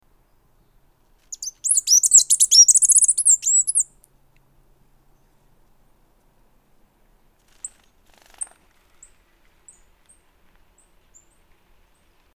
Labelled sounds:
Sooty-capped Bush Tanager (Chlorospingus pileatus)
- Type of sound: call, song
- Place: Providencia Road, Cerro de la Muerte, San Jose, Costa Rica
- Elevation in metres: 2700
- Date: 2011-02-06 08:10
- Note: natural vocalization; one song from a perched bird then a few calls in flight